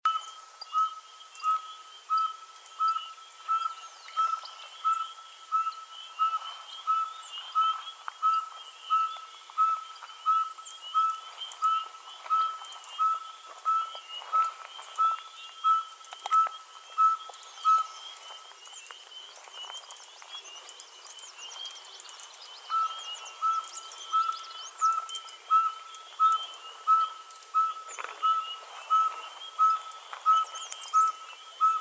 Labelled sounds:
Yungas Pygmy Owl (Glaucidium bolivianum)
- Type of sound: song
- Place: Cañadon, Cochabamba dept., Bolivia
- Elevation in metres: 3100
- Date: 2001-09-11 09:00
- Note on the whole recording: Response to whistled imitation from a grayish-brown individual (two white bands on tail noted; same bird as in XC145005) perched about 4m up on an open branch, being dive-bombed by hummingbirds, near road in treeline elfin forest